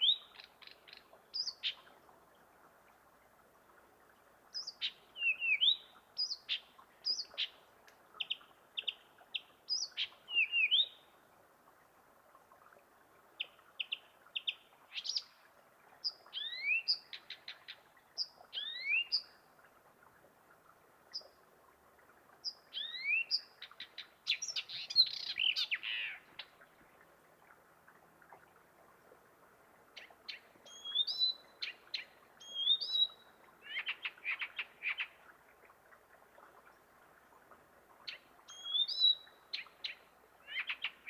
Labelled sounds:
Blyth's Reed Warbler (Acrocephalus dumetorum)
- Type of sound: song